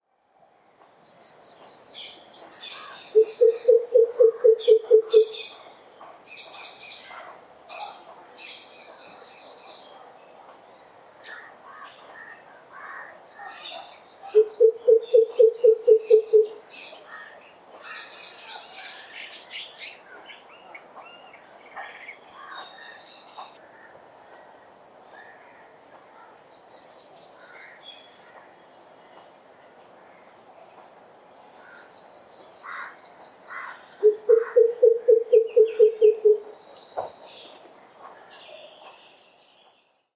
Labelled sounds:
Greater Coucal (Centropus sinensis)
- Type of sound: call
- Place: Chelamattom part, Ernakulam, Kerala, India
- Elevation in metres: 20
- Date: 2015-11-08 09:30